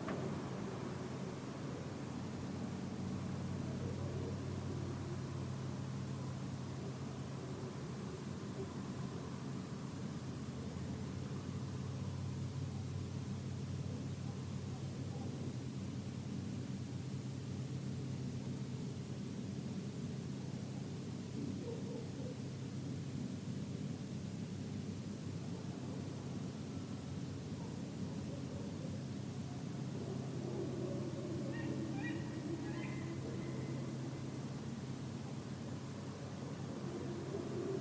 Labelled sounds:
Tawny Owl (Strix aluco)
- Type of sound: call